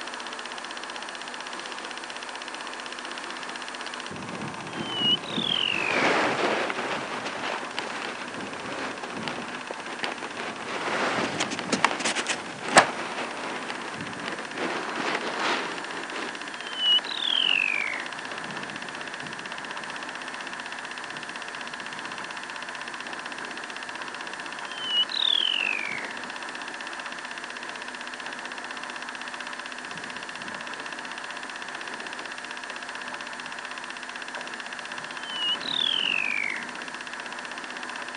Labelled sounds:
African Rock Pipit (Anthus crenatus)
- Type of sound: song